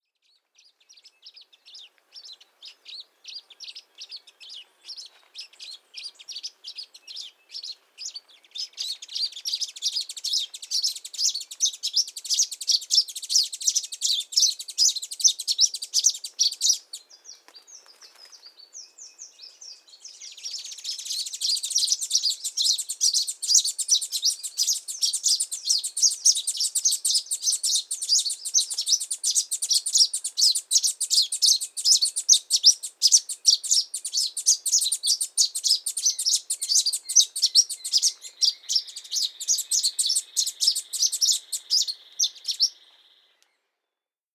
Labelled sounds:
Santa Marta Warbler (Myiothlypis basilica)
- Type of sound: song
- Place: Cuchilla San Lorenzo, Sierra nevada de Santa Marta, Magdalena, Colombia
- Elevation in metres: 2600
- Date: 2018-12-03 07:30